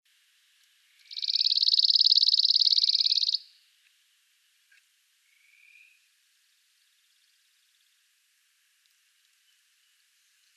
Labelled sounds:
Chipping Sparrow (Spizella passerina)
- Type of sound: song
- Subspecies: arizonae
- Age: adult
- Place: Bald Mountain, Uinta Mountains, Summit County, Utah, United States
- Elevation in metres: 3100
- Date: 2018-06-16 11:24
- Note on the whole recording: singing from a perch inside the side of a spruce tree